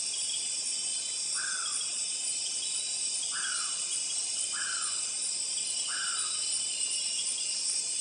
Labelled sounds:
Ocellated Poorwill (Nyctiphrynus ocellatus)
- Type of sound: song
- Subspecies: ocellatus
- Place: Caño el guamo, Cartagena del Chairá, Caquetá, Colombia
- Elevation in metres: 190
- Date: 2018-04-07 07:00